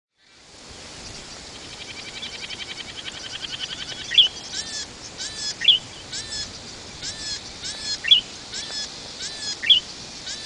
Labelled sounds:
Golden-headed Cisticola (Cisticola exilis)
- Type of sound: song
- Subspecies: volitans
- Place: Qingshui Wetland, Jinshan Township, Taipei County, Taiwan
- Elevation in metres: 5
- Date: 2008-06-25 08:40